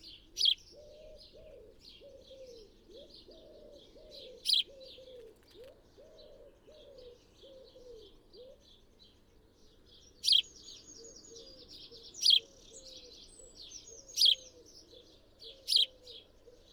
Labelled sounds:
House Sparrow (Passer domesticus)
- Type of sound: call